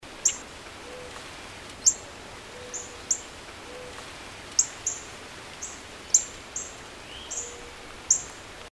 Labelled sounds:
Northern Cardinal (Cardinalis cardinalis)
- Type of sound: call
- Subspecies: floridanus
- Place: Lake Wales Ridge State Forest, Polk Co., Florida, United States
- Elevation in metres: 30
- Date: 2013-04-13 13:00